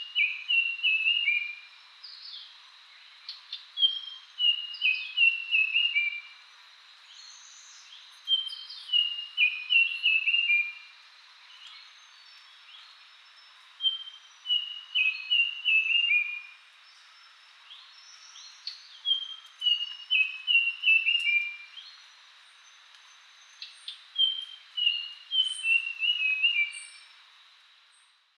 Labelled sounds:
Pale Blue Flycatcher (Cyornis unicolor)
- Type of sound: song